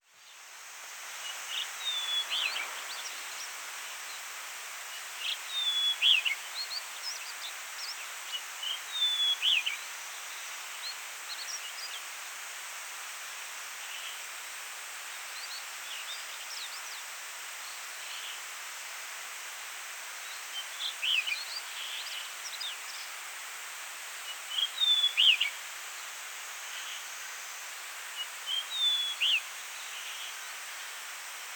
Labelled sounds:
Blue Rock Thrush (Monticola solitarius)
- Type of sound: song
- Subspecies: philippensis
- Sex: male
- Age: adult
- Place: 雁翅镇, Beijing, China
- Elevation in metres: 250
- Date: 2023-06-30 08:06
- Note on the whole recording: Adult male singing on cliff high off from the ground by the river, hopping from stone to stone and sometimes waving one of its wings and flying to another pearch. Female around too, probably a nest on the same cliff. Typical song for the species, though the same individual sang more excitedly earlier in the morning with a more complex type of song. mostly shrubbs on the mountain and a few groves of trees in the river valley